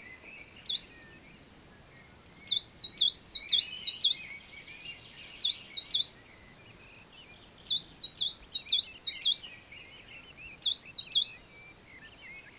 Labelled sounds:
Coal Tit (Periparus ater)
- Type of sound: song